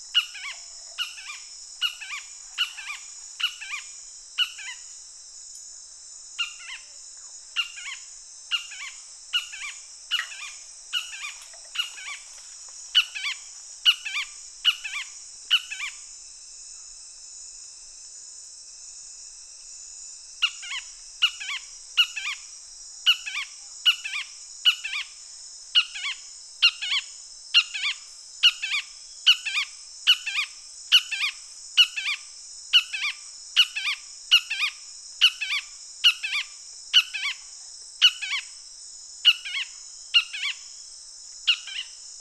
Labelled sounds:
Ruddy Spinetail (Synallaxis rutilans)
- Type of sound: song